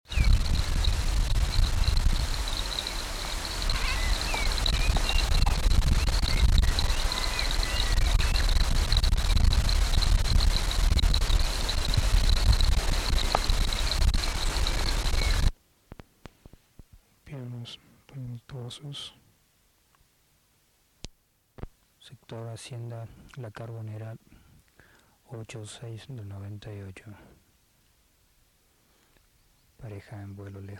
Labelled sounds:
White-capped Parrot (Pionus seniloides)
- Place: Área La Ceja/Toche, Colombia
- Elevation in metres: 2800
- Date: 1998-06-08